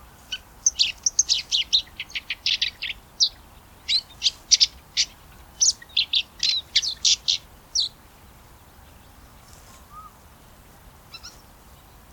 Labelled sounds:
Black-browed Reed Warbler (Acrocephalus bistrigiceps)
- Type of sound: song